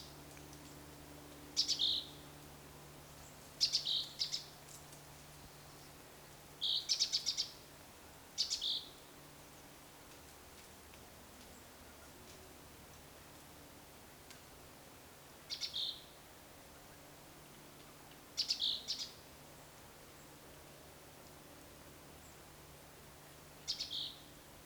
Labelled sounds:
Great Tit (Parus major)
- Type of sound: call